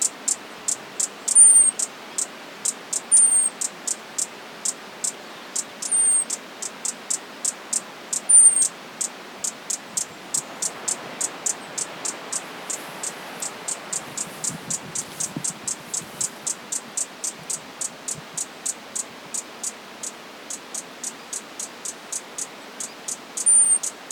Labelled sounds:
Amazilia Hummingbird (Amazilis amazilia)